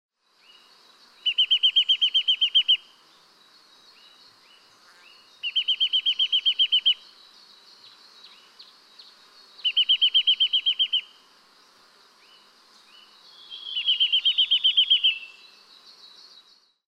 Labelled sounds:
White-tailed Nuthatch (Sitta himalayensis)
- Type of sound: song
- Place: NW of Pangot, Uttarakhand, India
- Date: 2019-04-12 11:30